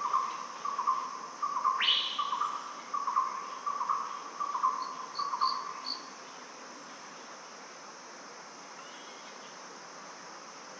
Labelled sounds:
Moustached Barbet (Psilopogon incognitus)
- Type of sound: song